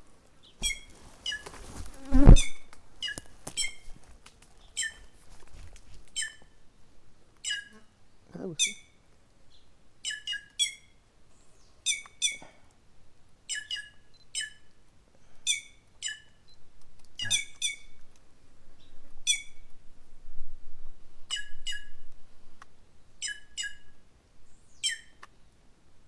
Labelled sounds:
White-naped Jay (Cyanocorax cyanopogon)
- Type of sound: song